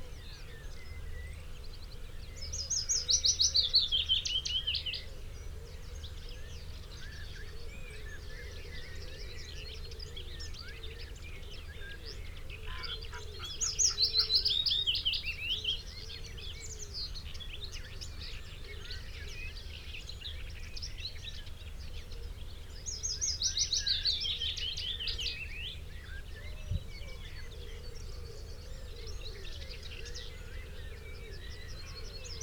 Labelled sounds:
Willow Warbler (Phylloscopus trochilus)
- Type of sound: song